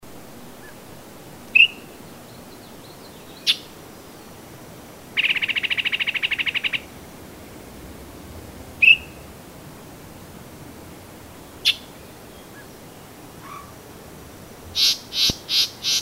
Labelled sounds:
Yellow-breasted Chat (Icteria virens)
- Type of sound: song
- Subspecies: virens
- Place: Seven Islands Wildlife Refuge, Knoxville, Tennessee, United States
- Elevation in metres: 100
- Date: 2010-05-30